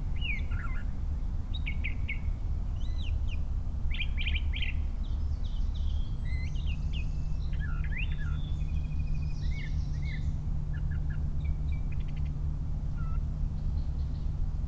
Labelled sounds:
Brown Thrasher (Toxostoma rufum)
- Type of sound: song